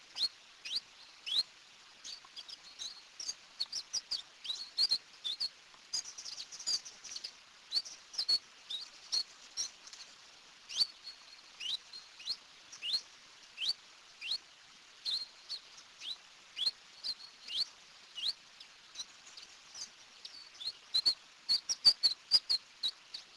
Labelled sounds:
Common Chiffchaff (Phylloscopus collybita)